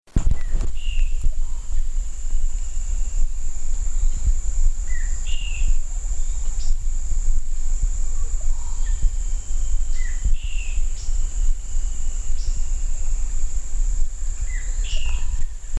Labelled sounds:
Riparian Antbird (Cercomacroides fuscicauda)
- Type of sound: song
- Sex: male
- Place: Pantiacolla Lodge, Manu, Madre de Dios, Peru
- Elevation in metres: 400
- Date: 2003-09-07 8:00